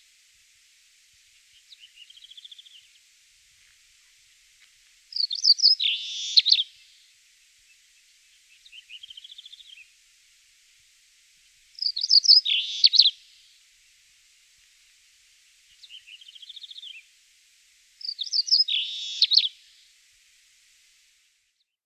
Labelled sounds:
Paramo Pipit (Anthus bogotensis)
- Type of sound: song